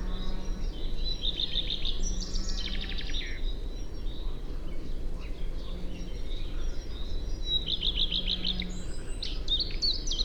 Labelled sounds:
Common Redstart (Phoenicurus phoenicurus)
- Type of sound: song